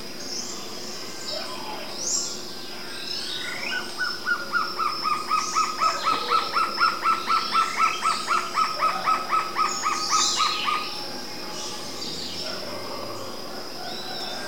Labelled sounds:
Gartered Trogon (Trogon caligatus)
- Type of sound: song